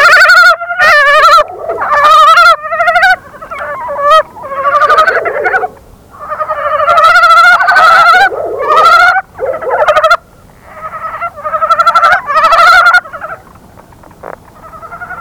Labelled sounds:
Dybovsky's Frog (Rana dybowskii)
- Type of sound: advertisement call